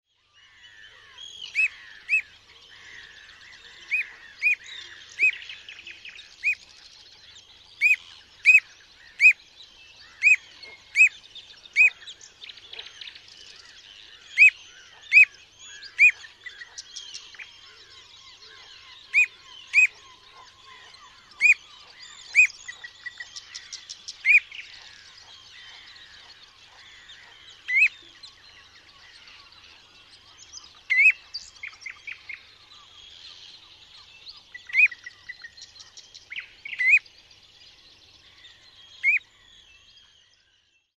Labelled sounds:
Common Ringed Plover (Charadrius hiaticula)
- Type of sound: call
- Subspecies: hiaticula
- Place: Gotland Municipality, Gotland, Sweden
- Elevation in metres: 0
- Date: 2018-06-17 05:00
- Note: Bird calling when moving around on the ground; high pitched call, possibly slightly alarmed, then more normal call from 00:27